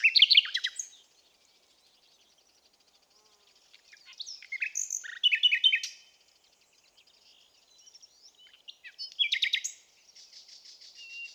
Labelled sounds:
Common Nightingale (Luscinia megarhynchos)
- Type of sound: song